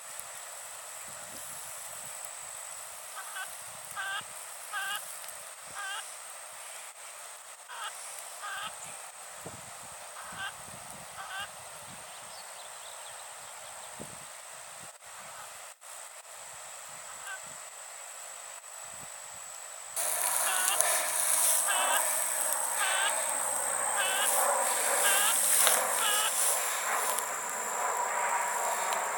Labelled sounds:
Cinnamon Teal (Spatula cyanoptera)
- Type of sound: alarm call
- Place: Nabor Carillo, Estado de México, Mexico
- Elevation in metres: 2200
- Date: 2018-07-26 12:00